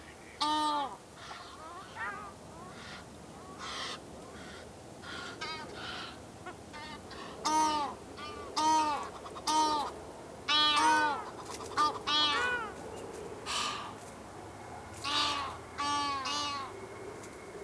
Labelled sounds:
Egyptian Goose (Alopochen aegyptiaca)
- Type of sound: call
- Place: Suedsee, Laupheim, Biberach, Tübingen, Baden-Württemberg, Germany
- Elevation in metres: 500
- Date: 2024-01-08 09:02